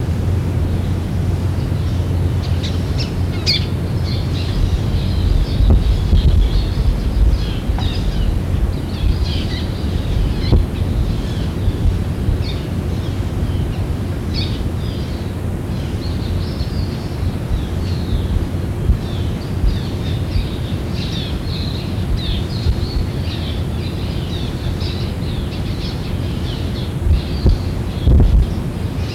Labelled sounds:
Kosrae White-eye (Zosterops cinereus)
- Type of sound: call
- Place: Pacific Tree Lodge, Mangroves, Kosrae, Federated States of Micronesia, Micronesia
- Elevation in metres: 5
- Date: 2008-10-08 5:50